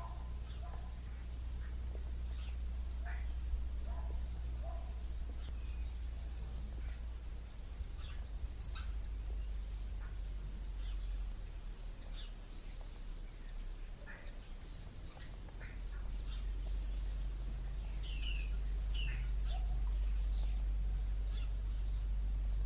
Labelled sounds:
Spotless Starling (Sturnus unicolor)